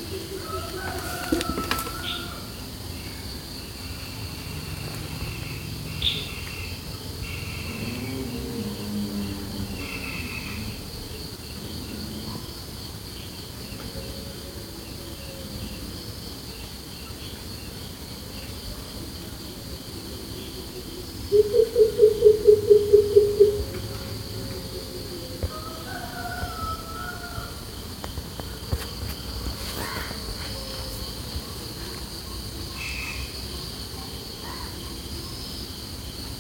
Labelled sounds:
Greater Coucal (Centropus sinensis)